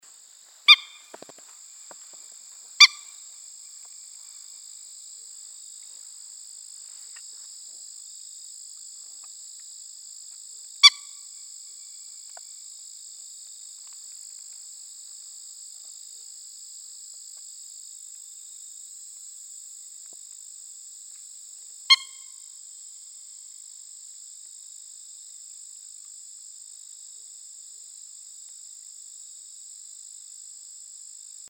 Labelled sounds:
Common Gallinule (Gallinula galeata)
- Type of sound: call
- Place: Laguna Volcanes, Santa Cruz, Bolivia
- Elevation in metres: 1100
- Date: 2012-09-11 06:00
- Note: Probably alarm calls from an individual as it saw me and swam away from the grassy edge of the pond. Pre-dawn